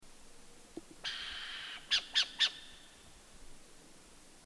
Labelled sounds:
Burrowing Owl (Athene cunicularia)
- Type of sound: alarm call
- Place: Água Clara, Mato Grosso do Sul, Brazil
- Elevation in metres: 320
- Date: 2013-01-30 06:30
- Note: FNJV 30055 - Casa da Floresta